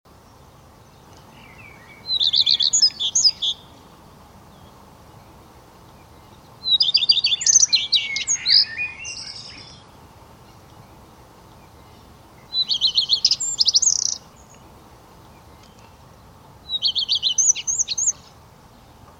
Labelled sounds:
Common Redstart (Phoenicurus phoenicurus)
- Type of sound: song
- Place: Bernex Genève, Switzerland
- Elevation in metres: 480
- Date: 2015-04-13 15:00